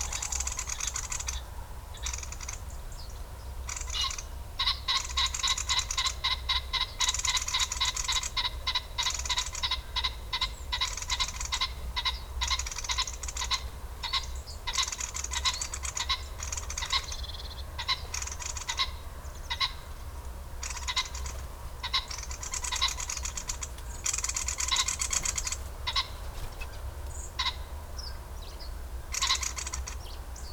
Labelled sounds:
Mistle Thrush (Turdus viscivorus)
- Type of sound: call